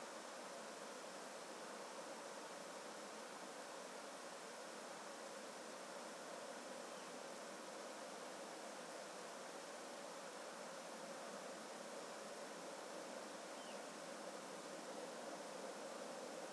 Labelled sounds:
Common Sandpiper (Actitis hypoleucos)